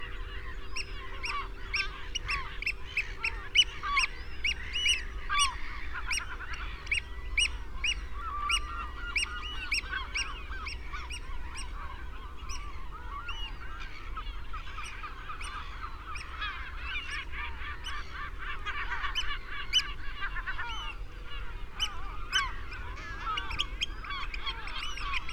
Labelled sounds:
Eurasian Oystercatcher (Haematopus ostralegus)
- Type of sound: alarm call, call, flight call
- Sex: female, male
- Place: Suffolk Coastal District, Suffolk, England, United Kingdom
- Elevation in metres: 0
- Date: 2009-06-18 04:45